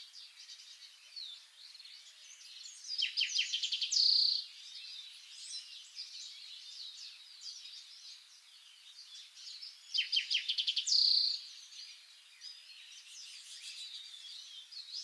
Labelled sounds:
Spotted Towhee (Pipilo maculatus)
- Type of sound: song